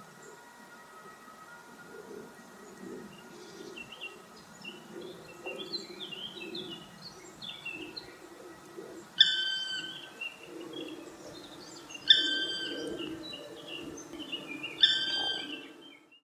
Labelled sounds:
Black Woodpecker (Dryocopus martius)
- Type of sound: call